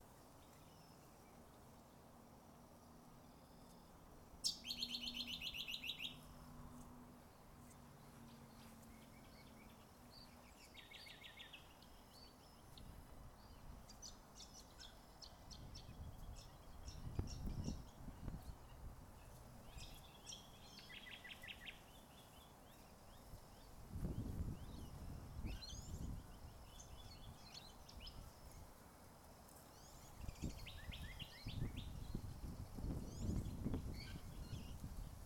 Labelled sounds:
Brown Honeyeater (Lichmera indistincta)
- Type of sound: call
- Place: Herdsman Lake, City of Stirling, Western Australia, Australia
- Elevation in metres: 10
- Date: 2021-10-23 07:30
- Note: High-pass filter run in Audacity to remove background noise. Numerous Brown Honeyeaters calling in trees around the recordist. Weather clear (cloud cover <5%) and warm